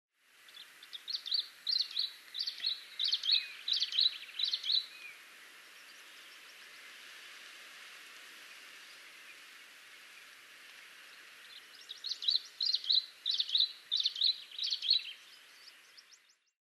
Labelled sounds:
Long-billed Crombec (Sylvietta rufescens)
- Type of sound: song
- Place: Mkhuze Game Reserve, Kwazulu-Natal, South Africa
- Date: 2014-11-03 12:00